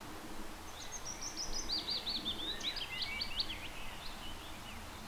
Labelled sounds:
Willow Warbler (Phylloscopus trochilus)
- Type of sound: song
- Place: Great Britain (near Landford), Wiltshire, England, United Kingdom
- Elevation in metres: 60
- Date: 2021-05-05 12:34